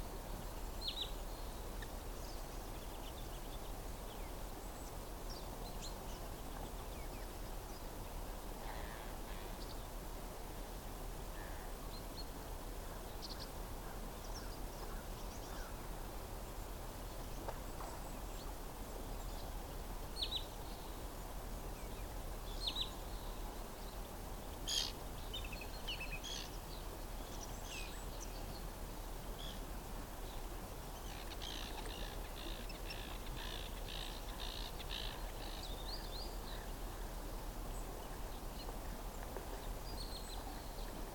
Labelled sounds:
Wood Sandpiper (Tringa glareola)